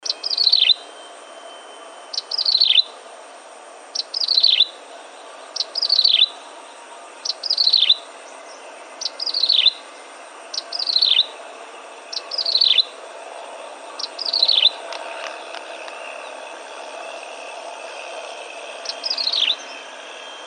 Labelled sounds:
Yellow-bellied Prinia (Prinia flaviventris)
- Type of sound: song
- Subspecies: latrunculus
- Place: Semenggoh forest reserve, Sarawak, Malaysia
- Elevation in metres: 40
- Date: 2014-02-15 08:24